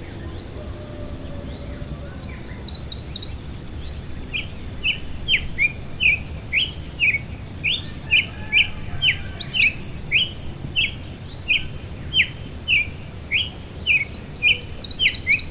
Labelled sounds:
Slate-throated Whitestart (Myioborus miniatus)
- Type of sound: song